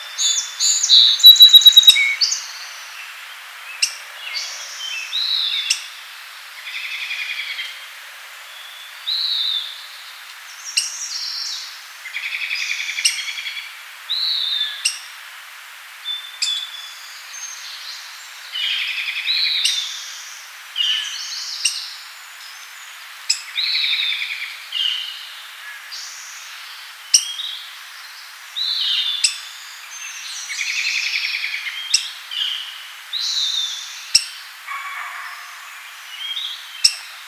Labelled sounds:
Black-headed Grosbeak (Pheucticus melanocephalus)
- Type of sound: song